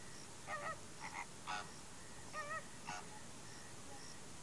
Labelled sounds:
Greater Flamingo (Phoenicopterus roseus)
- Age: adult
- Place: Montsià (near Els Muntells), Tarragona, Catalunya, Spain
- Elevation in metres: 0
- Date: 2022-05-20 11:00